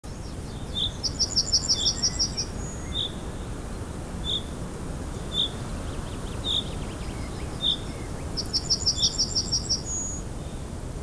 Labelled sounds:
Yellowhammer (Emberiza citrinella)
- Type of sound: song
- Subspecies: erythrogenys
- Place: Sterlibashevskiy rayon, Respublika Bashkortostan, Russian Federation
- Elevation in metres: 440
- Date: 2016-05-04 04:30